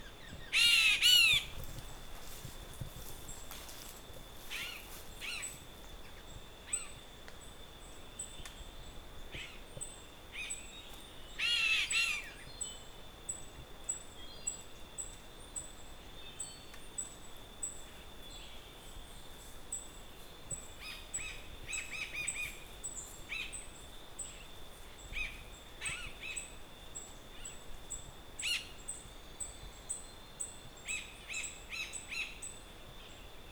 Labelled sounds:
Southern Mountain Cacique (Cacicus chrysonotus)
- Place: Cali, Valle del Cauca, Colombia
- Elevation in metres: 2200
- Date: 2019-01-04 09:00